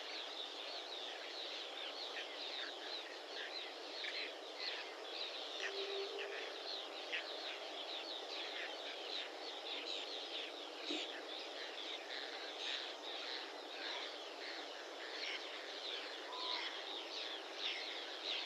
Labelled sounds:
Whiskered Tern (Chlidonias hybrida)